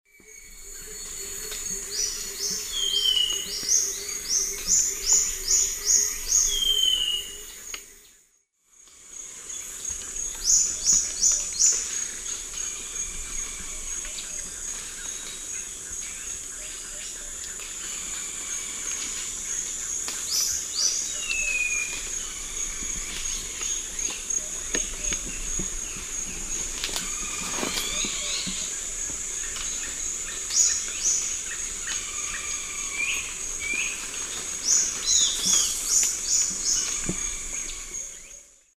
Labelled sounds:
Rufous-tailed Stipplethroat (Epinecrophylla erythrura)
- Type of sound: duet?
- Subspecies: erythrura
- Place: Orellana: Right (s) bank Río Napo opposite 'La Selva Lodge' and 'Sacha Lodge', Ecuador
- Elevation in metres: 235